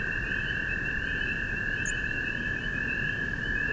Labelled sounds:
Chipping Sparrow (Spizella passerina)
- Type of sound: nocturnal flight call
- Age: adult
- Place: Township Of Cavan Monaghan (near Millbrook), Peterborough County, Ontario, Canada
- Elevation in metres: 260
- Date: 2023-05-13 00:30
- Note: 83 ms, heavy Spring Peeper chorus in background